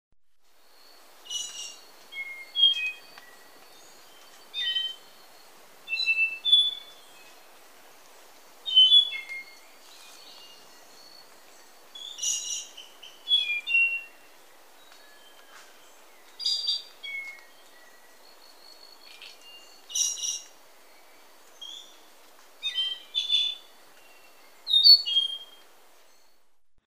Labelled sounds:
Speckled Nightingale-Thrush (Catharus maculatus)
- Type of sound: song
- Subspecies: maculatus
- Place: Pichincha: Reserva Maquipucuna, Ecuador
- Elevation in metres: 1350
- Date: 1993-03-10 07:00
- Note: Moore et al. 2013: Bird Sounds of Ecuador DVD. ML58066